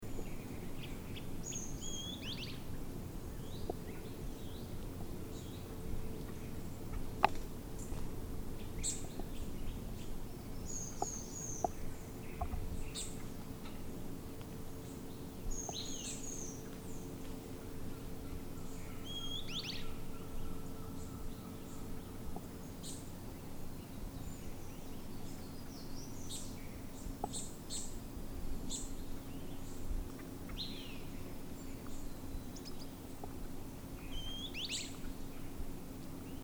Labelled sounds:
Long-tailed Tyrant (Colonia colonus)
- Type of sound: song
- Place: Monte Alegre, Telêmaco Borba, Paraná, Brazil
- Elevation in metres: 850
- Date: 2012-08-01 07:00
- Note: FNJV 29629 - Casa da Floresta